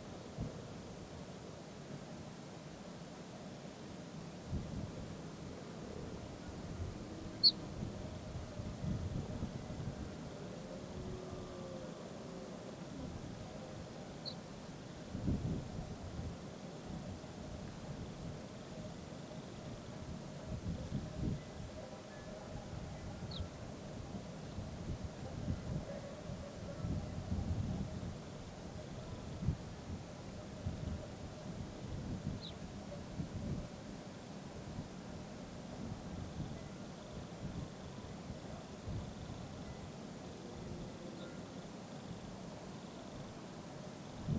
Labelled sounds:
Ortolan Bunting (Emberiza hortulana)
- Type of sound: nocturnal flight call